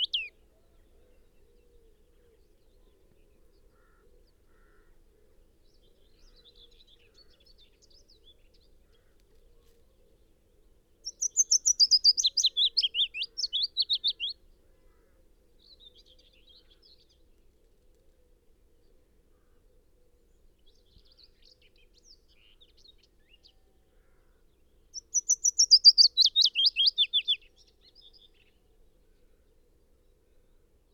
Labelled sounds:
Willow Warbler (Phylloscopus trochilus)
- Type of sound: song